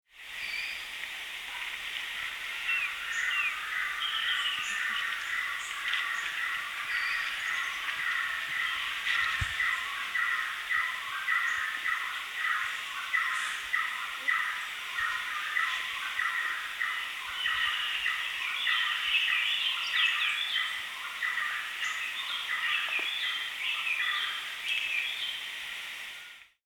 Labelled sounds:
Chestnut Wood Quail (Odontophorus hyperythrus)
- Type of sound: duet
- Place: R.N. Rio Blanco, Caldas, Colombia
- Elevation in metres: 2600
- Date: 2009-12-29 08:50